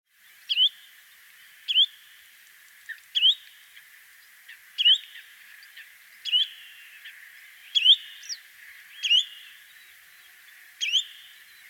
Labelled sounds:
Spotted Redshank (Tringa erythropus)
- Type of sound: call, flight call
- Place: Gmina Baranów (near Baranów), powiat grodziski, Mazowieckie, Poland
- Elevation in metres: 90
- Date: 2020-08-28 06:00